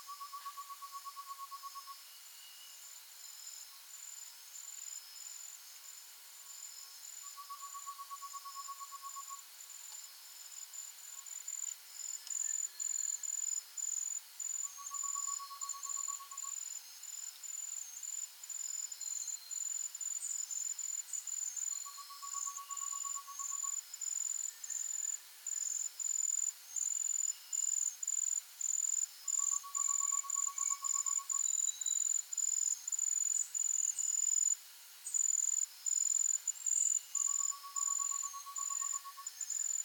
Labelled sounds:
Amazonian Pygmy Owl (Glaucidium hardyi)
- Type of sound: song